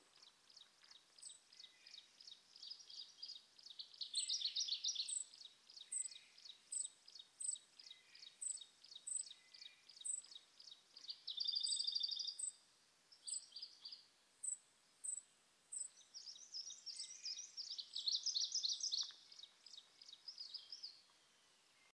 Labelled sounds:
Ferruginous Flycatcher (Muscicapa ferruginea)
- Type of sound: call